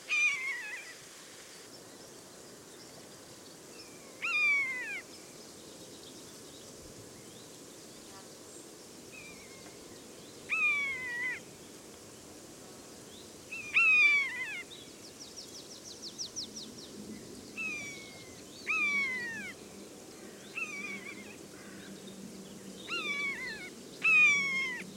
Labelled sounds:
Common Buzzard (Buteo buteo)
- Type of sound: call
- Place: Saint-Hilarion, Yvelines, Île-de-France, France
- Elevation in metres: 170
- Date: 2020-06-19 16:30